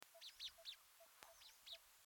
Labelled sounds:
Richard's Pipit (Anthus richardi)
- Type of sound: call
- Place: Kiat Ngong wetland, Laos
- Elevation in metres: 150
- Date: 2008-12-20 06:00